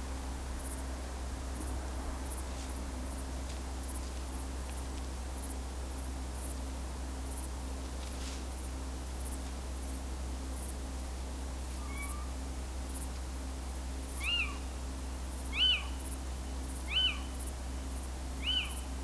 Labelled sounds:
Little Owl (Athene noctua)
- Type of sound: call